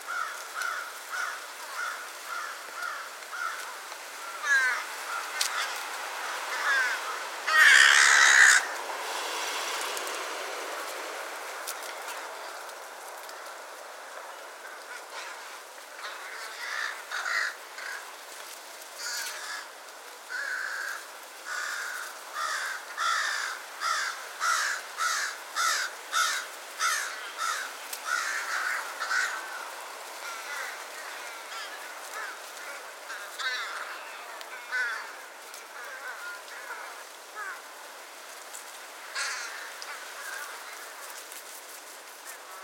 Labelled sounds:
American Crow (Corvus brachyrhynchos)
- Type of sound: call